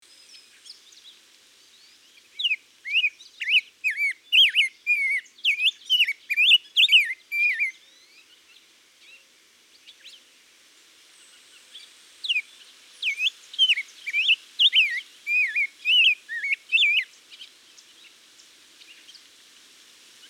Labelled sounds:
Rose-breasted Grosbeak (Pheucticus ludovicianus)
- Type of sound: song
- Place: Grey Cloud Dunes SNA, Washington, Minnesota, United States
- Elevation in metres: 220
- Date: 2013-05-25 6:34
- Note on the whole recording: windy